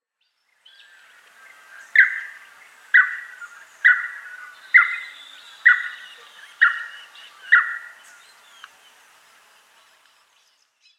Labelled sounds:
Singing Honeyeater (Gavicalis virescens)
- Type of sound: call
- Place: Bowra Station, near Cunnamulla, Queensland, Australia
- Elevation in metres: 200
- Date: 2015-10-15 09:30